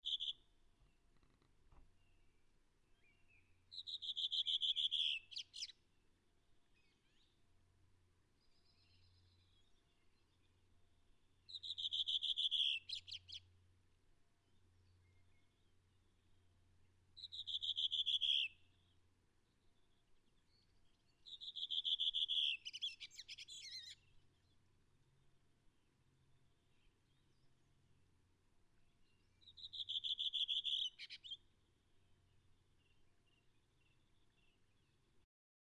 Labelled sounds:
Redwing (Turdus iliacus)
- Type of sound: song
- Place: Straumsbukta, Norway
- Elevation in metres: 70
- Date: 2008-04-22
- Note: Still snow on the ground at 70N